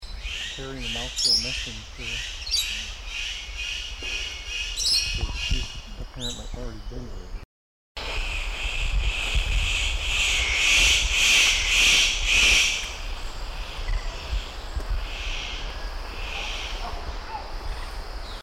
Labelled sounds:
Greater Lophorina (Lophorina superba)
- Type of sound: song
- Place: "Ambua Lodge" area, Southern Highlands Province, Papua New Guinea
- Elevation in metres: 1880
- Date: 1996-08-12
- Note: Second cut after playback. Reference: NG5: 2:12-2:18; 2:55-3:15